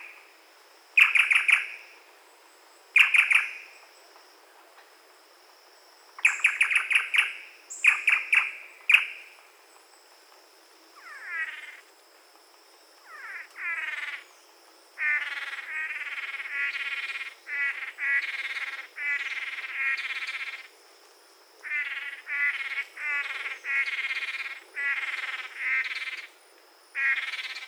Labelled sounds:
Blue-backed Manakin (Chiroxiphia pareola)